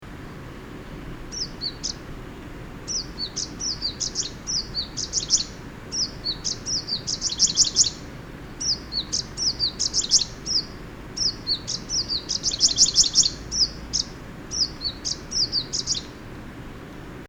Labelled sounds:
Grey-breasted Prinia (Prinia hodgsonii)
- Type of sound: song
- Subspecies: albogularis
- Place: Sinhgad Payatha (near Aatekar Vasti), Pune, Maharashtra, India
- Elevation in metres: 700
- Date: 2014-09-13 11:30